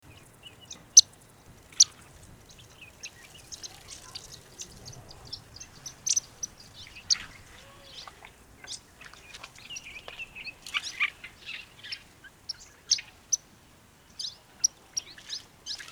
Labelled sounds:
African Silverbill (Euodice cantans)
- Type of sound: call
- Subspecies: orientalis
- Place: Awash National Park, Ethiopia
- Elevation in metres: 1000
- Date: 2014-12-23 13:00
- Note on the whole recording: calls from a pair of birds coming in to a drip near a lodge and at the edge of dense thornscrub